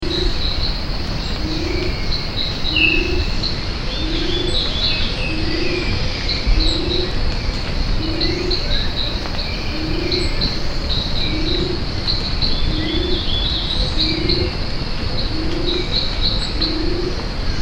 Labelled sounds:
Cream-breasted Fruit Dove (Ptilinopus merrilli)
- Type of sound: song
- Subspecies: faustinoi
- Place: Hamut, Baliuag, Sierra Madre Mountains, Luzon, Philippines
- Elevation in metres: 1200